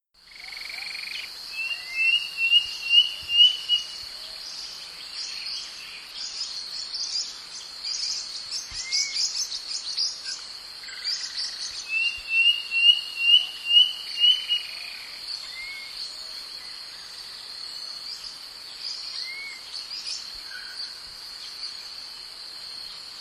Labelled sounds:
Striped Cuckoo (Tapera naevia)
- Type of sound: call
- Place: Ubatuba. Fazenda Cambucá, Brazil
- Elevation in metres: 20
- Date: 2018-07-24 08:22
- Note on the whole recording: Ave cantando no início da manhã na beira do lago Cambucá. Estava sobre as árvores e arbustos da vegetação ciliar . Um segundo indivíduo foi ouvido alguns metros afastado, possivelmente uma fêmea . O dia amanhecia fortemente nublado, com temperaturas baixas. Esta vocalização foi em resposta ao playback